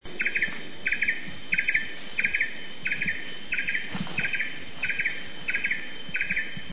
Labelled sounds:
Blue-eared Barbet (Psilopogon duvaucelii)
- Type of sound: song
- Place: Taman Negara, Pahang, Malaysia